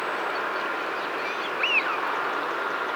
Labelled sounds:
Eurasian Wigeon (Mareca penelope)
- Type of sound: call
- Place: Budai Township, Taiwan
- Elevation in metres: 0
- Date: 2020-11-04 11:30